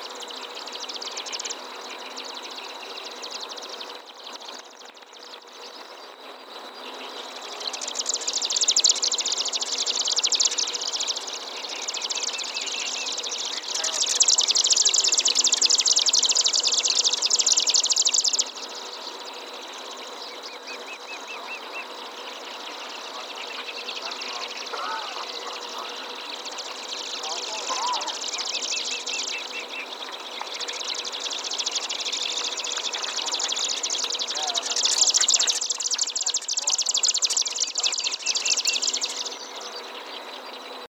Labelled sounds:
Marsh Grassbird (Helopsaltes pryeri)
- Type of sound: song